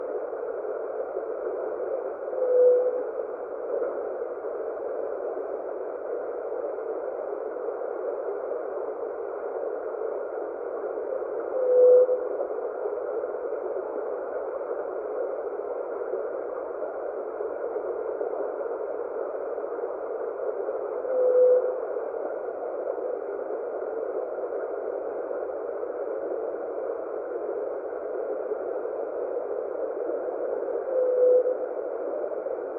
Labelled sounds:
White-tipped Dove (Leptotila verreauxi)
- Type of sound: song
- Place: Salseiro, Vidal Ramos, Santa Catarina, Brazil
- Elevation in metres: 450
- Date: 2011-03-16 13:40